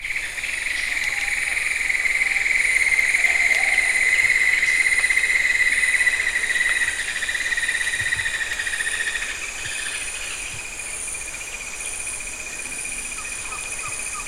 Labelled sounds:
Plain-brown Woodcreeper (Dendrocincla fuliginosa)